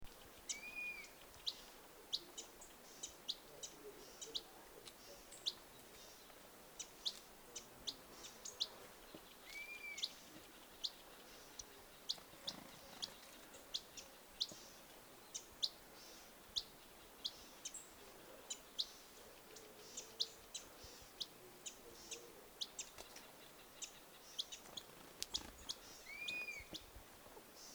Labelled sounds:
American Dusky Flycatcher (Empidonax oberholseri)
- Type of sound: call
- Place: Sonora, Mexico
- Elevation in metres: 550
- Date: 2013-12-14 14:00
- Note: Calling from riparian thicket in an arroyo